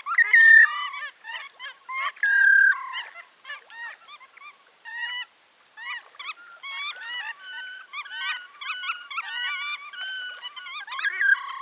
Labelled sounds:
Hooded Grebe (Podiceps gallardoi)